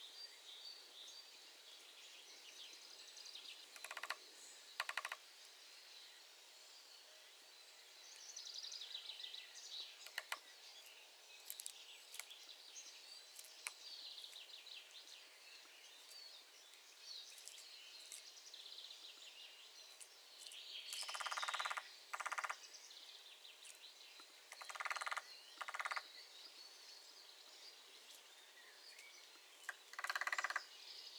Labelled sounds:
Lesser Spotted Woodpecker (Dryobates minor)